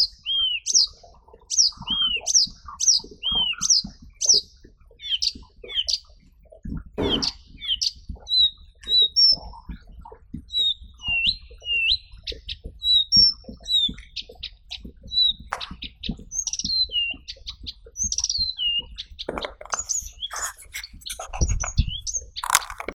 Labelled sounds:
Blyth's Reed Warbler (Acrocephalus dumetorum)
- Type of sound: song